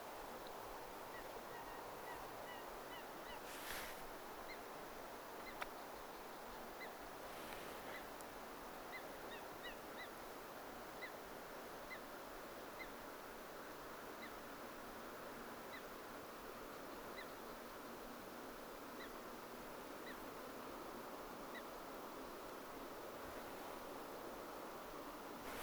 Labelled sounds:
Eurasian Coot (Fulica atra)
- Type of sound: nocturnal flight call
- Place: Gmina Platerówka (near Lesna), lubański, Dolnośląskie, Poland
- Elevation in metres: 340
- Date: 2021-03-02 19:00
- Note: Habitat: coniferous forest, call heard in complete darkness